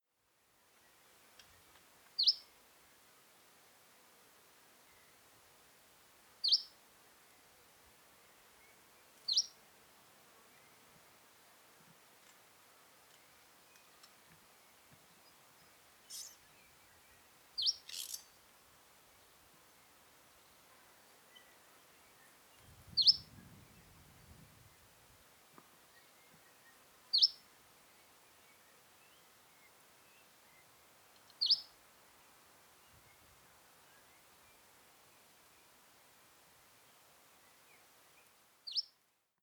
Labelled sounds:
Canary Islands Chiffchaff (Phylloscopus canariensis)
- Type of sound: song
- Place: Teno (near Santiago del Teide), Santa Cruz de Tenerife, Canarias, Spain
- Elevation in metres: 1200
- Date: 2016-04-11 13:30
- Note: ZOOM H2n ; High Pass Filter 2000Hz 6db